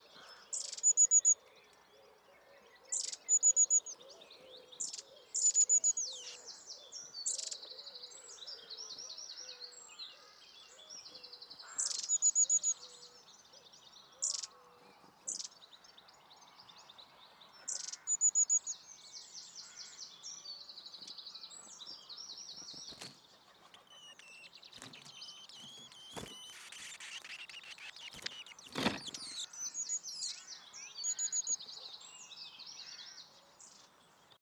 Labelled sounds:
Long-tailed Tit (Aegithalos caudatus)
- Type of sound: begging call, bubbling song & begging call of incubating female, female
- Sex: female
- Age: adult
- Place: Great Britain (near Hessay), York, England, United Kingdom
- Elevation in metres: 20
- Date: 2020-04-25 10:00
- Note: bubbling song from incubating female being fed by male; female begging call sisisisi; male srrip call on arrival with food. mic 5 cm from nest